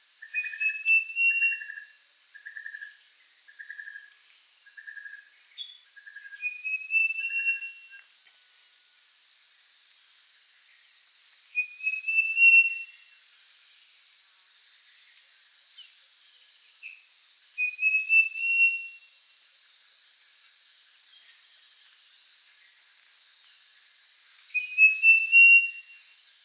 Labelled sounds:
Scaly-breasted Illadopsis (Illadopsis albipectus)
- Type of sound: song